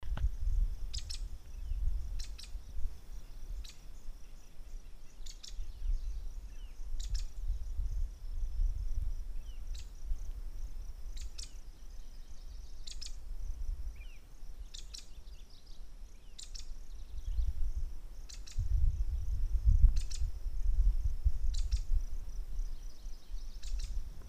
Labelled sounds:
Lewis's Woodpecker (Melanerpes lewis)
- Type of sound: call
- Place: Lake Dorothey, Las Animas County, Colorado, United States
- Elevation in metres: 2300
- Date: 2016-07-09 09:00
- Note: Call of an ad. reacting to me hiking the trail, which passes through its territory not far from its then-active cavity with audible young calling inside